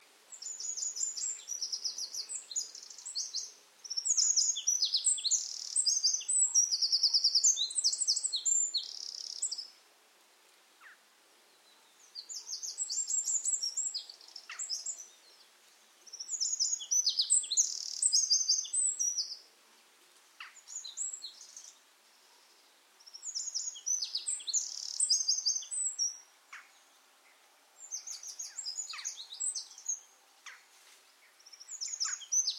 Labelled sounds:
Eurasian Wren (Troglodytes troglodytes)
- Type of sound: song
- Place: Underhill Farm, Peak National Park, Staffordshire, England, United Kingdom
- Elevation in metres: 340
- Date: 2017-08-25 10:00
- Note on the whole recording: countersinging males